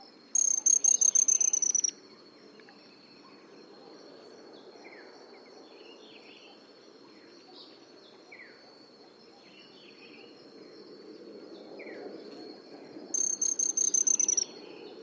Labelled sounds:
Ochraceous Piculet (Picumnus limae)
- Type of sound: song
- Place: Crato, Ceará, Brazil
- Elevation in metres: 950
- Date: 2017-03-05 07:00